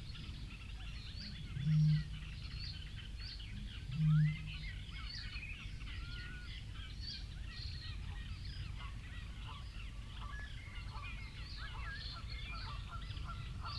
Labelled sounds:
Eurasian Bittern (Botaurus stellaris)
- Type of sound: song